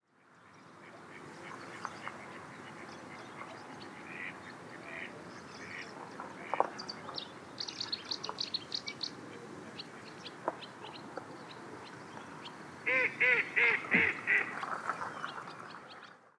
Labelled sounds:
Mallard (Anas platyrhynchos)
- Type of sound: call
- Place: Luz de Tavira, Tavira, Faro, Portugal
- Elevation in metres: 0
- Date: 2022-02-10 18:06